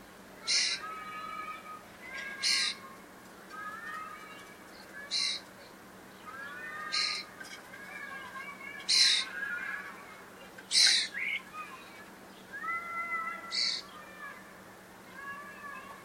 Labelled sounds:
Common Starling (Sturnus vulgaris)
- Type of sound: song
- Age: adult
- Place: Berlin-Kreuzberg, Germany
- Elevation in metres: 40
- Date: 2022-06-22 10:30
- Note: Song of a Starling (Sturnus vulgaris). Urban enviroment with basswood, maple and plane trees and various bushes nearby. Clear sky, ca. 20° C, light wind from sw. Recorded with a small hidden recorder close to the birds at a feeding place. NR and HPF applied